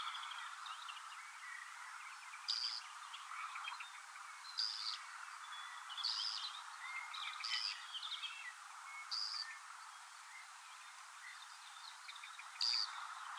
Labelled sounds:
Great Grey Shrike (Lanius excubitor)